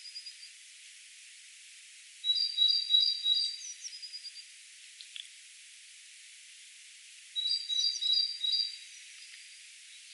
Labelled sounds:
Great Tit (Parus major)
- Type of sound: song